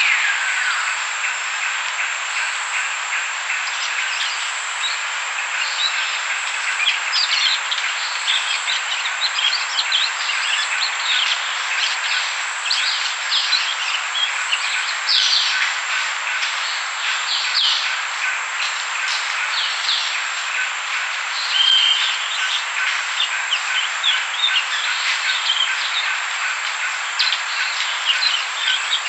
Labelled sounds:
Green-backed Flycatcher (Ficedula elisae)
- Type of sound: subsong